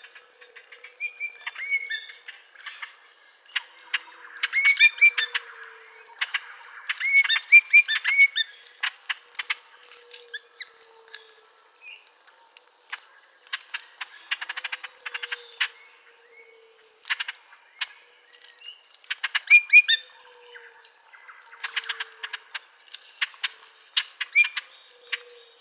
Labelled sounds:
Velvet-fronted Grackle (Lampropsar tanagrinus)